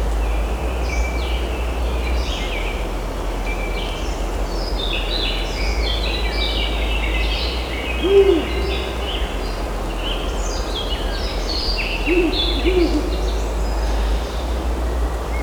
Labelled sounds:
Ural Owl (Strix uralensis)